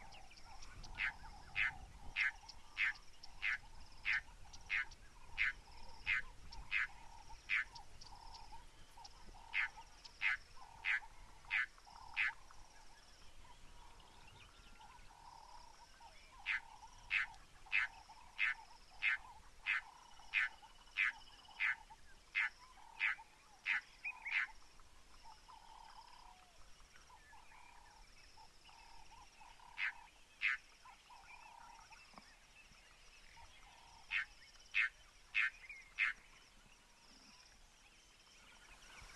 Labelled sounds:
Chinspot Batis (Batis molitor)
- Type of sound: call